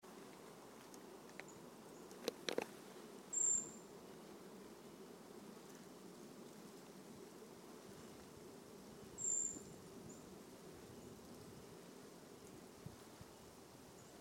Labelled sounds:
Brown Creeper (Certhia americana)
- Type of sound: call
- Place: Dryden (near Freeville), Tompkins County, New York, United States
- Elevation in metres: 440
- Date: 2021-04-10 13:30
- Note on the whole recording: A couple of birds were creeping up and down and flying could hear some of the creeping sounds and wing whir